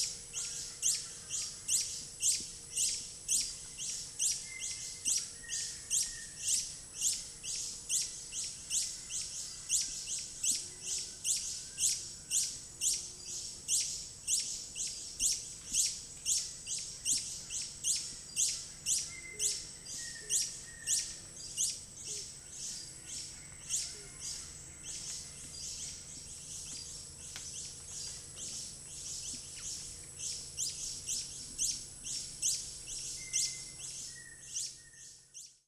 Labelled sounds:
Long-billed Hermit (Phaethornis longirostris)
- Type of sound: song